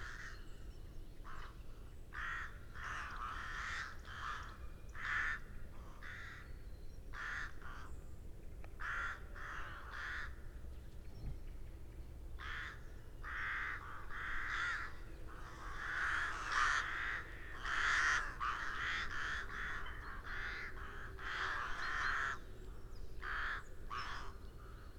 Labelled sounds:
Rook (Corvus frugilegus)